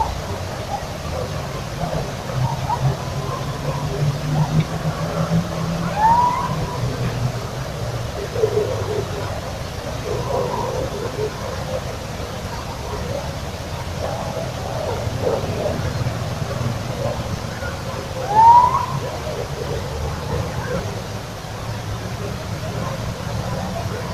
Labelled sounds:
Little Owl (Athene noctua)
- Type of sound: song